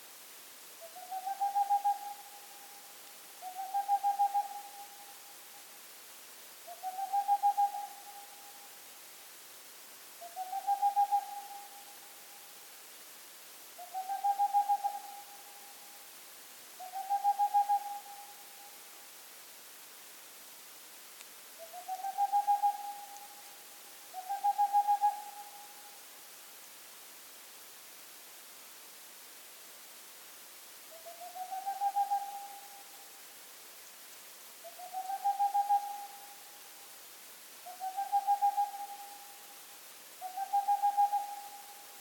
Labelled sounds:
Boreal Owl (Aegolius funereus)
- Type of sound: song